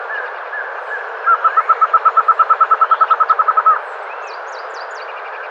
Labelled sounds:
Collared Antshrike (Thamnophilus bernardi)
- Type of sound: song
- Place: Sozoranga, Cantón Sozoranga, Loja, Ecuador
- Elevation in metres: 1500
- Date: 1998-03-26 00:00